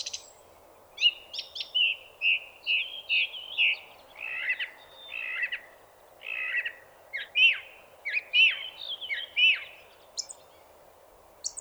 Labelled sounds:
Song Thrush (Turdus philomelos)
- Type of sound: song